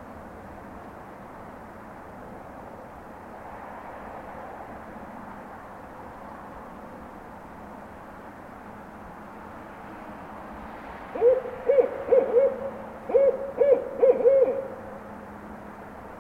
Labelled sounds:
Barred Owl (Strix varia)
- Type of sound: song